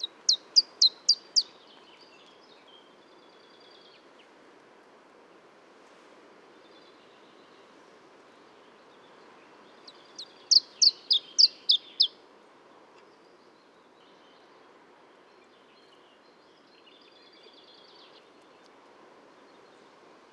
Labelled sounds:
Iberian Chiffchaff (Phylloscopus ibericus)
- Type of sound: song